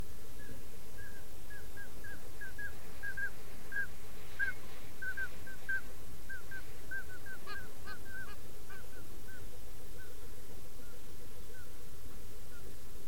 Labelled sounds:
Common Scoter (Melanitta nigra)
- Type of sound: nocturnal flight call
- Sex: female, male
- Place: Bempton, East Riding of Yorkshire, England, United Kingdom
- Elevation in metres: 70
- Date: 2024-03-20 22:57